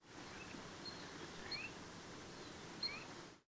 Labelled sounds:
Red Knot (Calidris canutus)
- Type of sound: flight call
- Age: juvenile
- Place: Vitskärsudden, Västerbottens län, Sweden
- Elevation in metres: 0
- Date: 2020-09-29 07:00